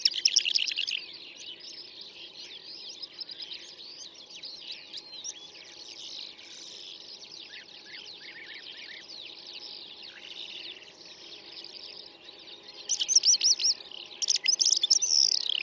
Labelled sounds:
Calandra Lark (Melanocorypha calandra)